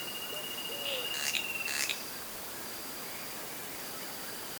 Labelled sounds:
Black-tailed Tityra (Tityra cayana)
- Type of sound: call
- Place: Campo Mourão, Paraná, Brazil
- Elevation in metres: 650
- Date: 2016-05-08 10:00